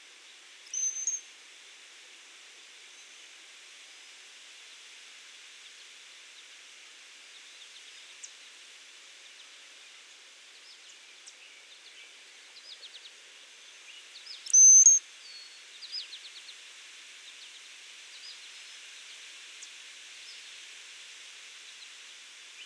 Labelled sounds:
Brown-headed Cowbird (Molothrus ater)
- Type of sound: song